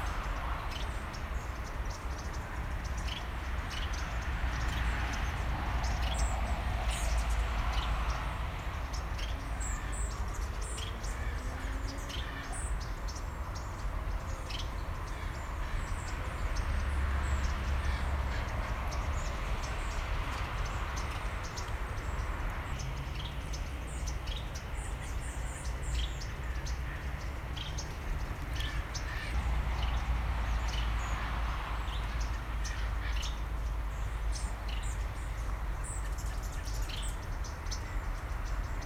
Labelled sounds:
Western Tanager (Piranga ludoviciana)
- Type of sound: call
- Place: Five Finger Tree (near Los Angeles), Los Angeles County, California, United States
- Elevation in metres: 170
- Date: 2022-11-21 07:30